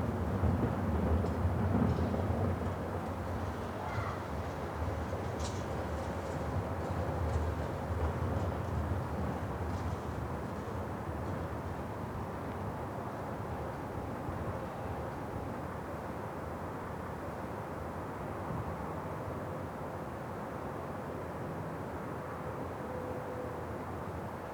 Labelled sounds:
Great Horned Owl (Bubo virginianus)
- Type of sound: song